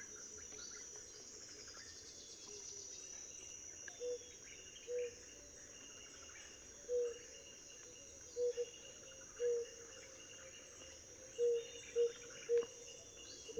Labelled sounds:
Tambourine Dove (Turtur tympanistria)
- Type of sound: song